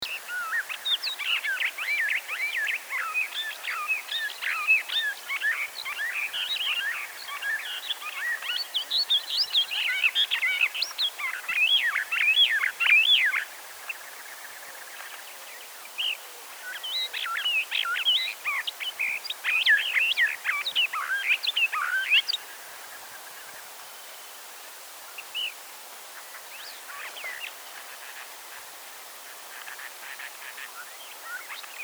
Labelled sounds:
Bendire's Thrasher (Toxostoma bendirei)
- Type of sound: song
- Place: Mojave National Preserve--Cedar Canyon, San Bernardino County, California, United States
- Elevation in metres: 1600
- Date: 2015-05-12 05:42